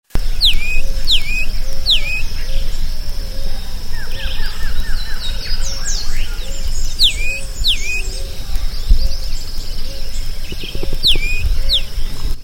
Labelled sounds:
Sombre Hummingbird (Eupetomena cirrochloris)
- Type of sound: song
- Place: Miracatu, São Paulo, Brazil
- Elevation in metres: 45
- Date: 2009-11-12 07:03